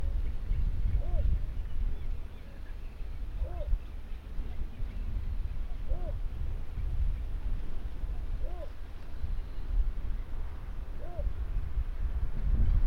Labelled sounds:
Little Bittern (Ixobrychus minutus)
- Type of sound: call
- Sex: male
- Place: Gmina Śmigiel, Powiat kościański, wielkopolskie, Poland
- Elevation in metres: 70
- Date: 2020-05-22 19:00